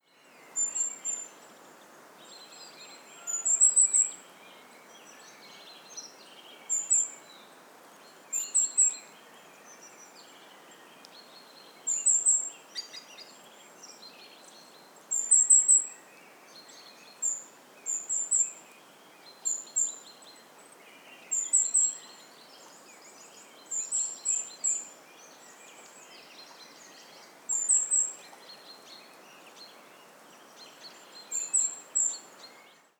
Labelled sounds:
Common Firecrest (Regulus ignicapilla)
- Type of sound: call
- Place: Rivel, Aude, Occitanie, France
- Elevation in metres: 1000
- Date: 2021-03-21 06:50